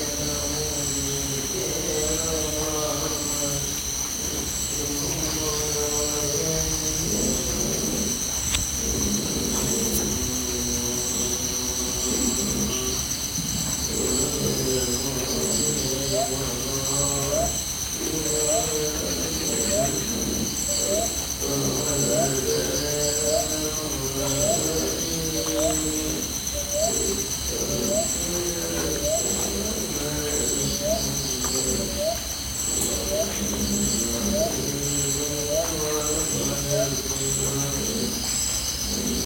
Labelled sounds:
Brown Hawk-Owl (Ninox scutulata)
- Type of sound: call